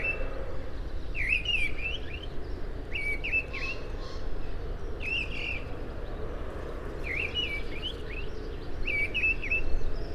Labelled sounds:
Mistle Thrush (Turdus viscivorus)
- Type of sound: song
- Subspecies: viscivorus
- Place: Ryedale District (near Helperthorpe), North Yorkshire, England, United Kingdom
- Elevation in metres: 80
- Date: 2018-03-23 07:37
- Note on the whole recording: Mistle thrush song ... not filtered ... parabolic ... background noise